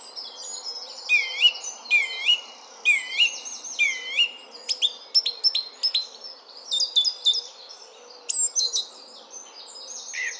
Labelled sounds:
Song Thrush (Turdus philomelos)
- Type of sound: song